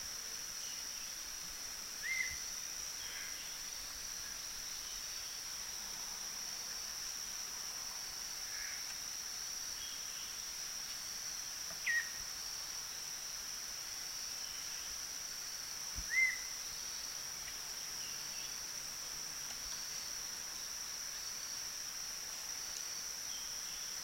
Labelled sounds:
Large-headed Flatbill (Ramphotrigon megacephalum)
- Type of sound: song